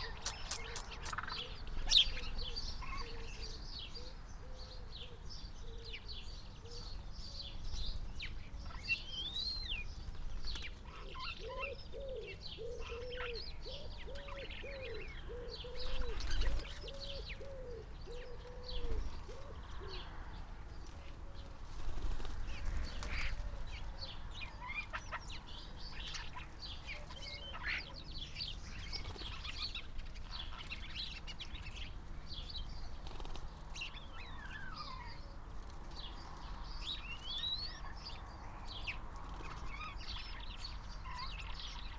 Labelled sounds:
Common Starling (Sturnus vulgaris)